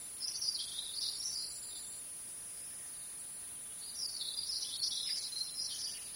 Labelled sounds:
Mountain Leaf Warbler (Phylloscopus trivirgatus)
- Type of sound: song
- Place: Mount Kinabalu, Silau Silau Trail, Sabah, Borneo, Malaysia
- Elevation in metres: 1600
- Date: 2015-04-07 15:30